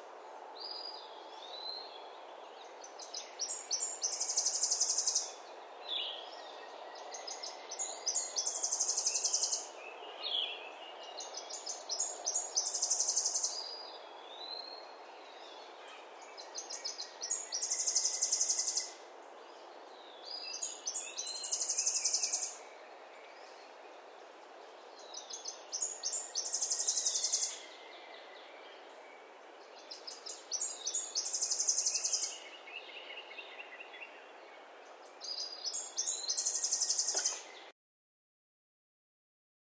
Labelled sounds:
Tennessee Warbler (Leiothlypis peregrina)
- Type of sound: song